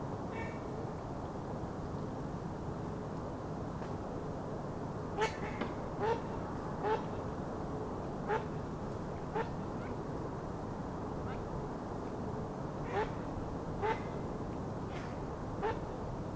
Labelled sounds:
Mallard (Anas platyrhynchos)
- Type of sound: call